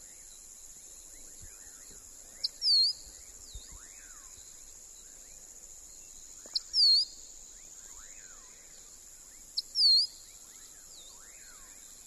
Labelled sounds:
Spot-tailed Nightjar (Hydropsalis maculicaudus)
- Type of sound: song